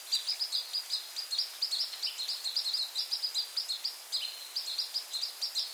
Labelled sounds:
Pygmy Nuthatch (Sitta pygmaea)
- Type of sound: call
- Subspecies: melanotis
- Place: Rustler Park/Barfoot Park Junction, Chiricahua Mtns, Arizona, United States
- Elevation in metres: 2600
- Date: 2013-05-03 15:05
- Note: Calls of a flock mobbing a pygmy-owl